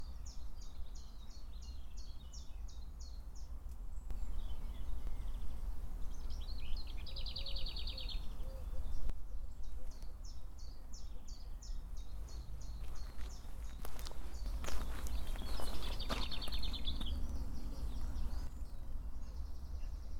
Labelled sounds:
Lesser Whitethroat (Curruca curruca)
- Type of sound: song
- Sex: male
- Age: adult
- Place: Beddington Farm, London, United Kingdom
- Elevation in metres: 30
- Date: 2020-05-07 10:31
- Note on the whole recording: Recorded using Tascam DR-05x recorder on a warm, sunny day. Slightly modified with background music/people removed